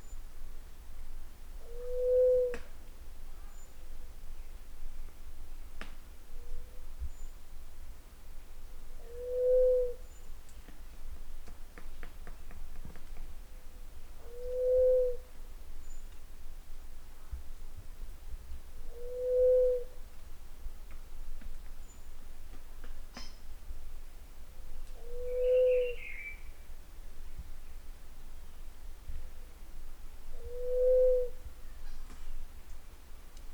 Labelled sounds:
Grey-fronted Dove (Leptotila rufaxilla)
- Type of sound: song